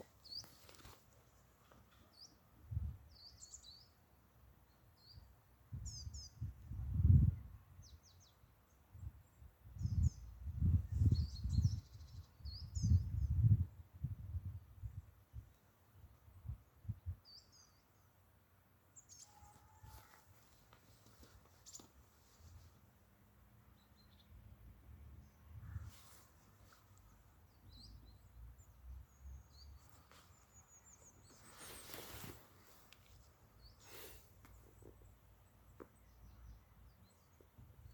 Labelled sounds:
Coal Tit (Periparus ater)
- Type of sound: call